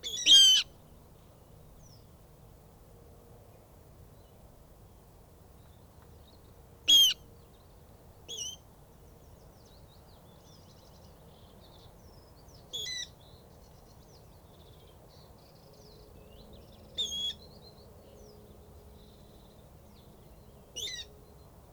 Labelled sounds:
Water Rail (Rallus aquaticus)